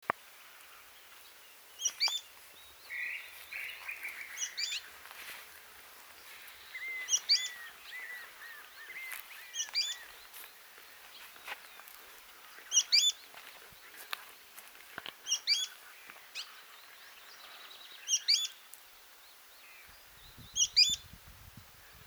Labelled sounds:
Sooty-fronted Spinetail (Synallaxis frontalis)
- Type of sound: song
- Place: Anta, Salta, Argentina
- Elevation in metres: 360
- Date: 2017-09-18 08:30
- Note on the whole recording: One Spinetail moving in low bush about 4 meters away, two horses moving nearby in thorny bushes